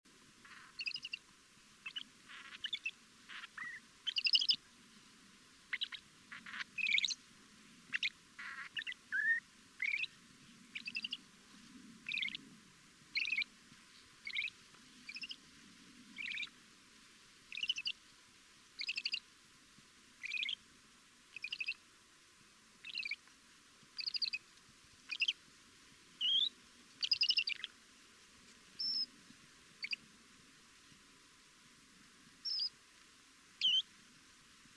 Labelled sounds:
Great Grey Shrike (Lanius excubitor)
- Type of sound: song
- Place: Ryholm, Västergötland, Sweden
- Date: 2011-03-06 16:56